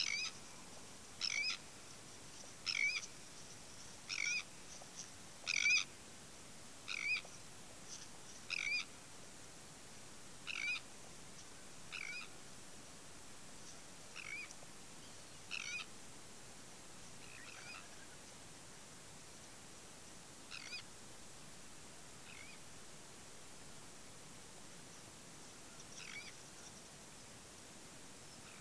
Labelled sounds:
Sandwich Tern (Thalasseus sandvicensis)
- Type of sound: nocturnal flight call